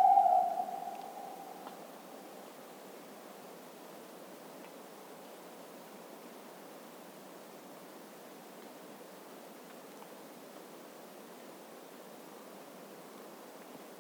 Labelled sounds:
Tawny Owl (Strix aluco)
- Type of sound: song